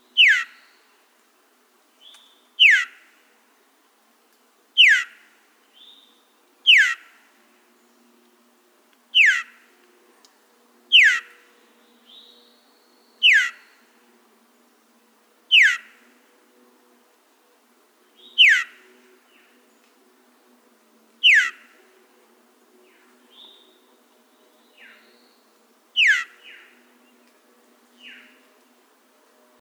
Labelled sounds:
Veery (Catharus fuscescens)
- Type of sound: call